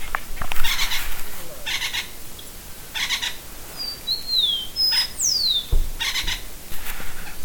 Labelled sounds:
Acorn Woodpecker (Melanerpes formicivorus)
- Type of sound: call
- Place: Savegre Valley, Costa Rica
- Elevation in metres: 2200
- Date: 2018-03-04 07:00